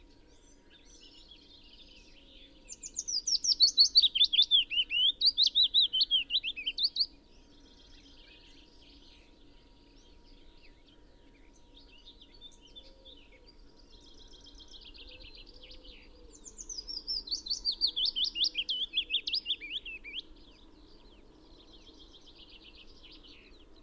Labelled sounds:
Willow Warbler (Phylloscopus trochilus)
- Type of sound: song
- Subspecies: trochilus
- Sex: male
- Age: adult
- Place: Ryedale District (near Helperthorpe), North Yorkshire, England, United Kingdom
- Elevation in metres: 80
- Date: 2020-05-30 06:43
- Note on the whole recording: Willow warbler 2 song ... dpa 4060s in parabolic to MixPre3 ... not edited ... background noise